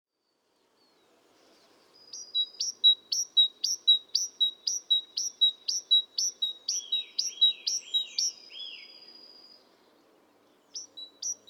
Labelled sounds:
Great Tit (Parus major)
- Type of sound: song
- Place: Källedalen, Fröstorp, Tibro, Västergötland, Sweden
- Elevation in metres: 140
- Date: 2016-04-10 14:27
- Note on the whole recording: Same bird as XC344667 - XC344671